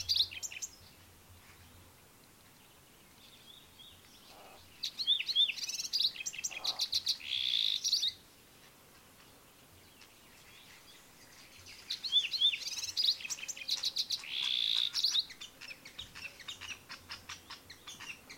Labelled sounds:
Streaky-headed Seedeater (Crithagra gularis)
- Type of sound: song
- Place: Grahamstown, Western District, Eastern Cape, South Africa
- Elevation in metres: 650
- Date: 2015-02-07 09:00